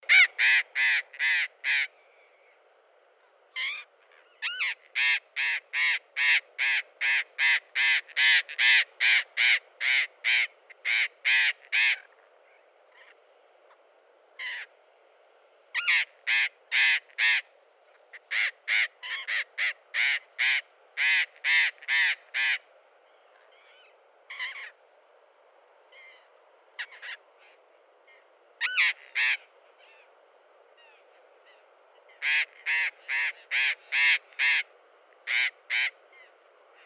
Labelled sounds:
Burrowing Parrot (Cyanoliseus patagonus)
- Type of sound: call
- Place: Lago Colbun, VII Region, Chile
- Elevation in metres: 460
- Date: 2015-04-21 11:00